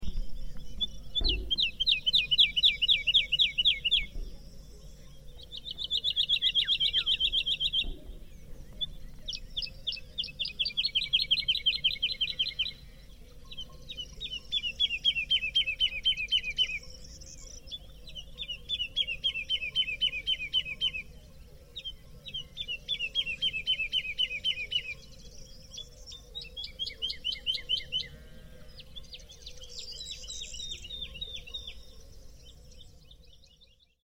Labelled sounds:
Woodlark (Lullula arborea)
- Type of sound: Song
- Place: Nr Monroy, Extremadura, Spain
- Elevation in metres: 50
- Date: 2009-05-07 07:00